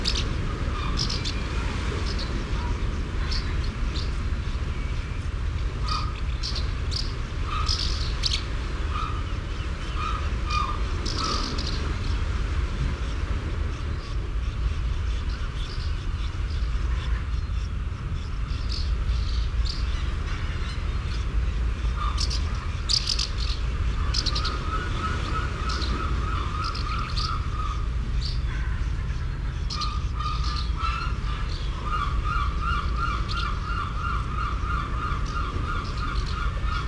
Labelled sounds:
Common House Martin (Delichon urbicum)
- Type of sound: alarm call, call, flight call, song
- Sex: female, male
- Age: juvenile
- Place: Staithes, Redcar and Cleveland, England, United Kingdom
- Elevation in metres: 10
- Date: 2003-08-03
- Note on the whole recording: House martin calls soundscape ... not filtered ... parabolic ... colony of nests underneath an overhanging cliff face ... all sorts of background noises